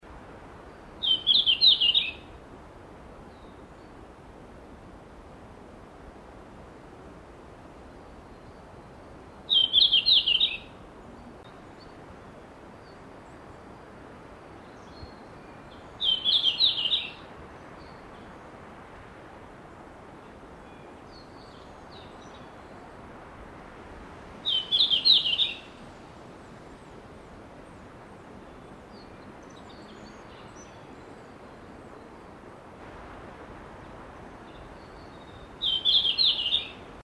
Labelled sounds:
Red-flanked Bluetail (Tarsiger cyanurus)
- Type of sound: song
- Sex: male
- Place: Yuzhno-Sakhalinsk, Gorod Yuzhno-Sakhalinsk, Sakhalin Oblast, Russian Federation
- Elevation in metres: 190
- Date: 2013-07-11 12:00